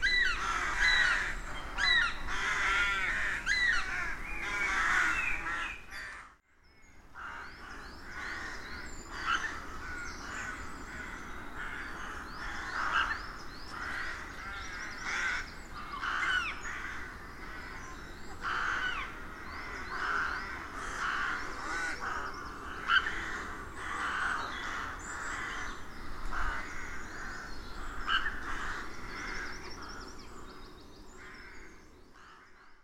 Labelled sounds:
Rook (Corvus frugilegus)
- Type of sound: call